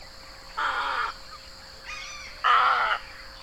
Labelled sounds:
Snowy Egret (Egretta thula)
- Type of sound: call
- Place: Transpantaneira, Mato Grosso, Brazil
- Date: 2005-07-28 08:30
- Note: ID certainty 100%. (Archiv. tape 376 side B track 15 seq. A)